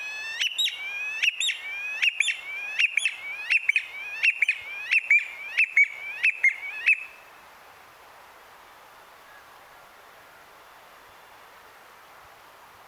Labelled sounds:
Strong-billed Woodcreeper (Xiphocolaptes promeropirhynchus)